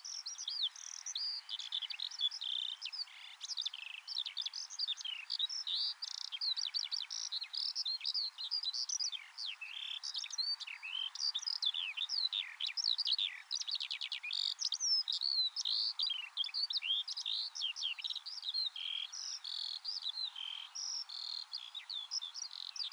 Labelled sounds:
Eurasian Skylark (Alauda arvensis)
- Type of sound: song